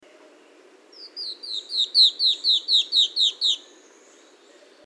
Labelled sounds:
Star-throated Antwren (Rhopias gularis)
- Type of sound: song
- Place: Road just before entrance Itatiaia NP, Brazil
- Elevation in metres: 700
- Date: 2010-08-31 07:13
- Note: But one song, bird seen